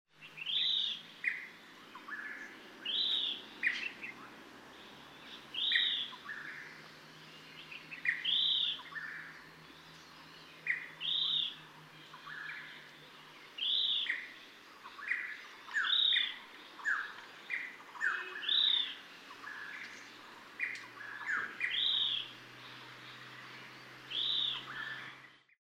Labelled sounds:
Chestnut-bellied Nuthatch (Sitta cinnamoventris)
- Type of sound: call
- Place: Sattal, Nainital, Uttarakhand, India
- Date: 2019-04-14 08:30